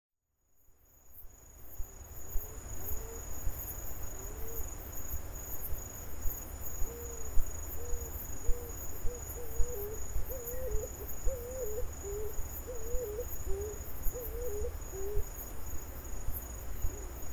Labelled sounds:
Black-naped Fruit Dove (Ptilinopus melanospilus)
- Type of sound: call, song
- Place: Menui Kepulauan, Morowali Regency, Central Sulawesi, Indonesia
- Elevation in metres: 30
- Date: 2017-08-04 06:30